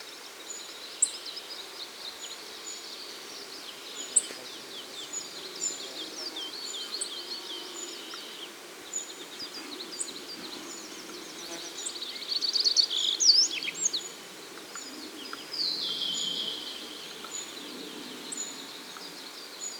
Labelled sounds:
Yellow-browed Bunting (Emberiza chrysophrys)
- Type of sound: flight call
- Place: Road to Teplie Ozera, Irkutsk Oblast, Russian Federation
- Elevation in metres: 480
- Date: 2019-06-21 05:00